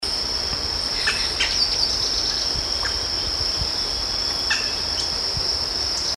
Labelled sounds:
Red-bellied Grackle (Hypopyrrhus pyrohypogaster)
- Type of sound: call
- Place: Reserva La Forzosa (Vereda Roble arriba), Anori, Antioquia, Colombia
- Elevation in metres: 1800
- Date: 2000-06-04 10:00